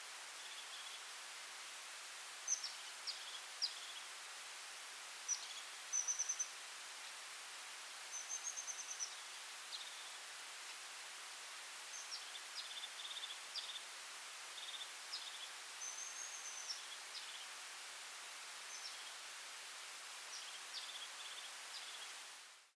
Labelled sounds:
European Crested Tit (Lophophanes cristatus)